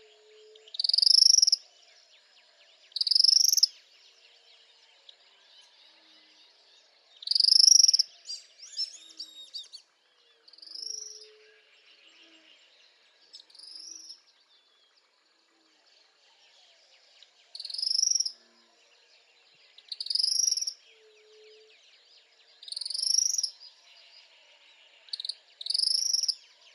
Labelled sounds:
Tropical Kingbird (Tyrannus melancholicus)
- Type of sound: dawn song